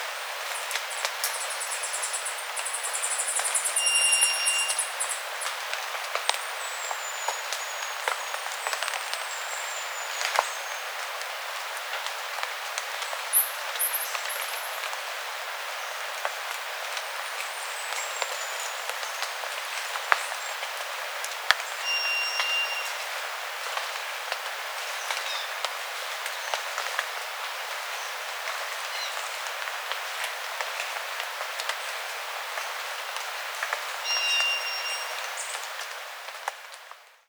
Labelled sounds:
White-eared Solitaire (Entomodestes leucotis)
- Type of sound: song